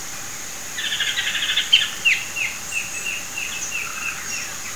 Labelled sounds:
Bougainville White-eye (Zosterops hamlini)
- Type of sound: call
- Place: Mt. Balbi, Autonomous Region of Bougainville, Papua New Guinea
- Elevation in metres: 2433
- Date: 2022-11-06 06:45
- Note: chattering call